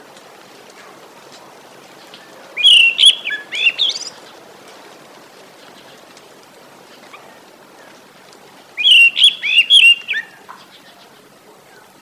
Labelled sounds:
Kurrichane Thrush (Turdus libonyana)
- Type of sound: song